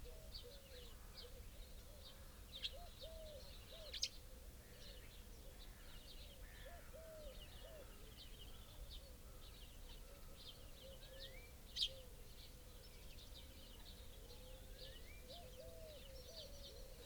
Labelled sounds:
Eurasian Tree Sparrow (Passer montanus)
- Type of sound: call
- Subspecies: montanus
- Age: adult
- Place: Ryedale District (near Helperthorpe), North Yorkshire, England, United Kingdom
- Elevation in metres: 80
- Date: 2021-02-03 07:54